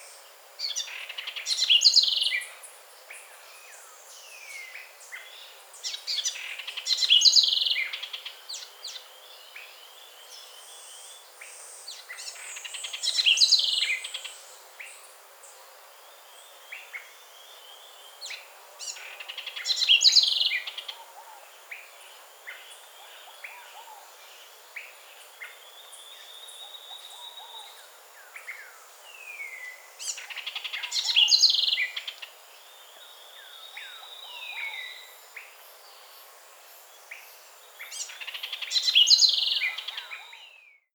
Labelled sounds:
House Wren (Troglodytes aedon)
- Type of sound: song
- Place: Wild Sumaco, Napo, Ecuador
- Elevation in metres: 1700
- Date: 2017-10-19 10:30